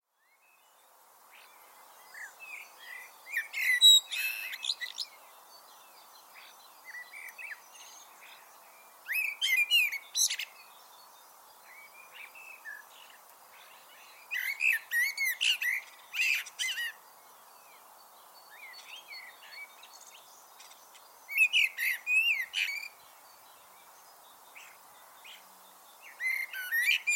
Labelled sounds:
Common Blackbird (Turdus merula)
- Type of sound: song
- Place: Handschuhsheimer Feld, (near Heidelberg), Baden-Württemberg, Germany
- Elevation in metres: 110
- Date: 2021-03-25 1:05